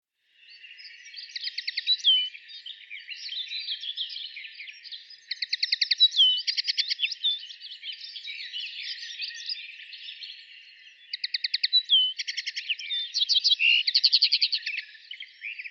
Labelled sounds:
Common Linnet (Linaria cannabina)
- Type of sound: song
- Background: Grasmus)
- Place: Zwinbosjes, Knokke-Heist, West-Vlaanderen, Belgium
- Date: 2007-05-25 07:50